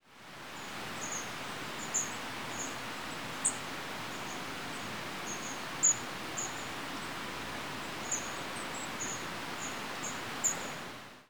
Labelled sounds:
Long-tailed Tit (Aegithalos caudatus)
- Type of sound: call
- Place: Gemeinde Schlins (near Schlins), Feldkirch, Vorarlberg, Austria
- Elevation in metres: 550
- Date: 2021-12-15 10:00
- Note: ZOOM H4n pro (+windshield) hidden on the ground under the canopy of a field maple tree, garden at edge of forest recording not modified like yesterday a flock can be heard for about 10 minutes (foraging in the canopy), different calls, "sri-sri-sri" - calls almost exclusively in the end (=when moving on) this recording: 9th minute